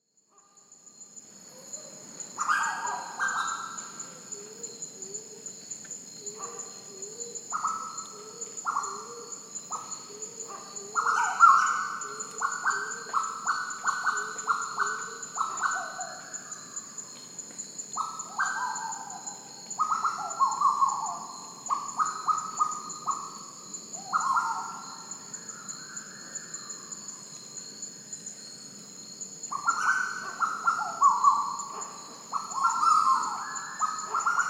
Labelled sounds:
Black-billed Koel (Eudynamys melanorhynchus)
- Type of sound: call
- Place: Sulawesi: Tangkoko lowlands, Indonesia
- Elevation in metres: 30
- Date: 2018-05-04 18:00